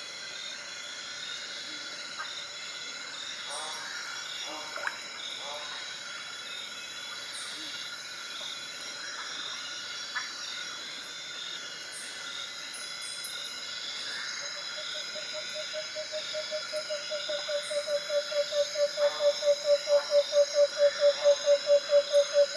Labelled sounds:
Tawny-bellied Screech Owl (Megascops watsonii)
- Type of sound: song